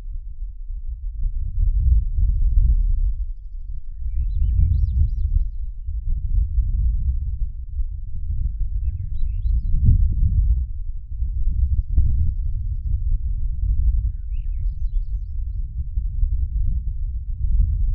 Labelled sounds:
Swainson's Thrush (Catharus ustulatus)
- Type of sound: song